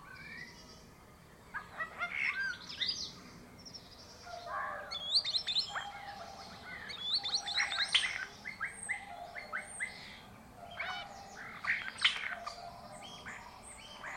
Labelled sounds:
Common Starling (Sturnus vulgaris)
- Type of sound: song